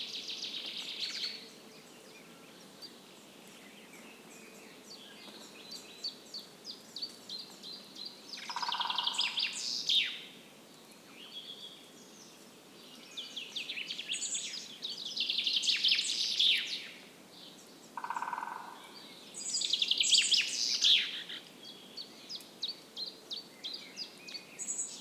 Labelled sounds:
Common Chaffinch (Fringilla coelebs)
- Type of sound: song